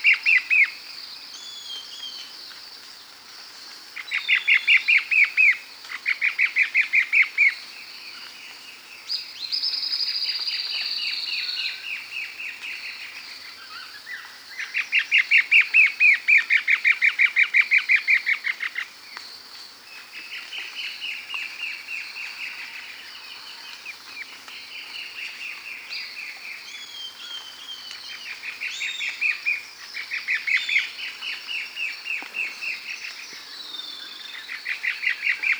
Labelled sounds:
Silvery-flanked Antwren (Myrmotherula luctuosa)
- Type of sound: song